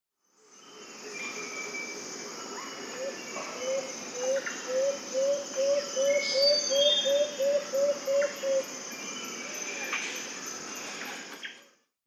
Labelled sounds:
Beautiful Fruit Dove (Ptilinopus pulchellus)
- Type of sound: song
- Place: near Marandan Weser, Batanta, Indonesia
- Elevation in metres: 30
- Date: 2019-08-24 08:00